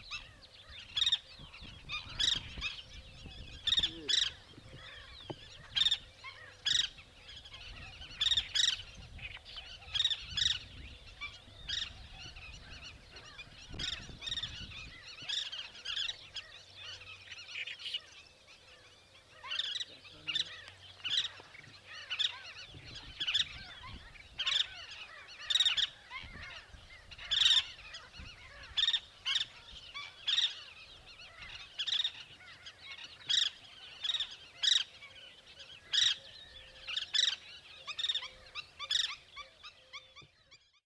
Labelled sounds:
Collared Pratincole (Glareola pratincola)
- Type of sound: alarm call